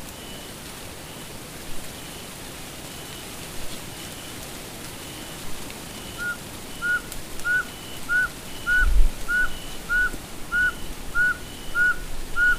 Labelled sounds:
Yungas Pygmy Owl (Glaucidium bolivianum)
- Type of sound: song